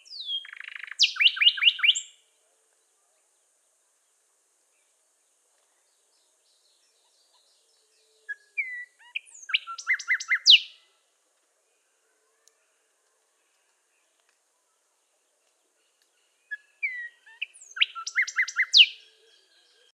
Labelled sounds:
Sinaloa Wren (Thryophilus sinaloa)
- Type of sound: song